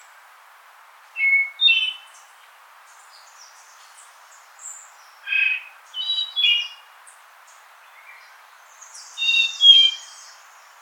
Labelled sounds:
Speckled Nightingale-Thrush (Catharus maculatus)
- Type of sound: song
- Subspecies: maculatus
- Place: Mindo (near San Carlos), Cantón San Miguel de Los Bancos, Pichincha, Ecuador
- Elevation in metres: 1400
- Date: 2023-08-13 11:00